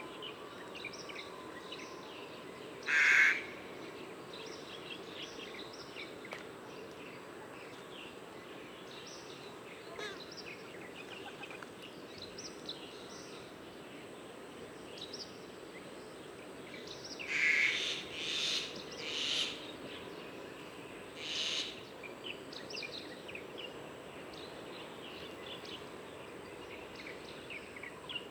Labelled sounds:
Black-collared Starling (Gracupica nigricollis)
- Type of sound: call